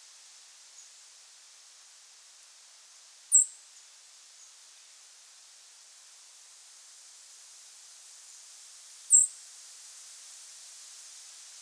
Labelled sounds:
White-throated Sparrow (Zonotrichia albicollis)
- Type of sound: flight call